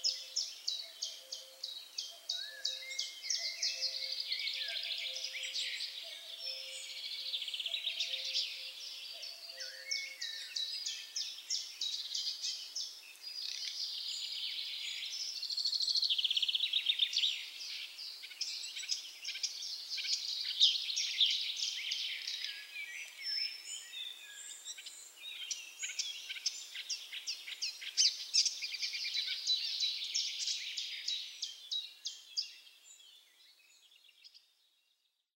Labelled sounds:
Common Cuckoo (Cuculus canorus)